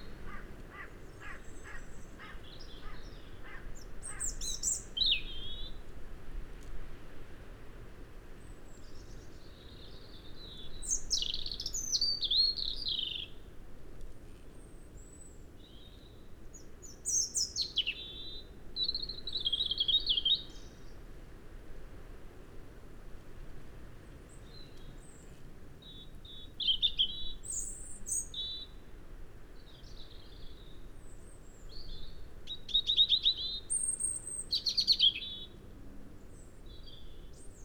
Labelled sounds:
European Robin (Erithacus rubecula)
- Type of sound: song